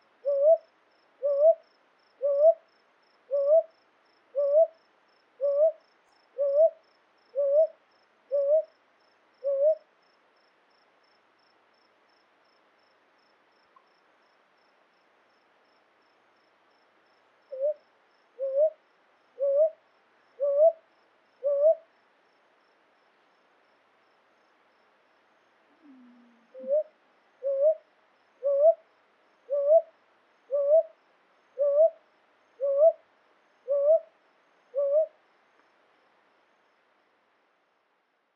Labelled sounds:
Brown Hawk-Owl (Ninox scutulata)
- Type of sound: song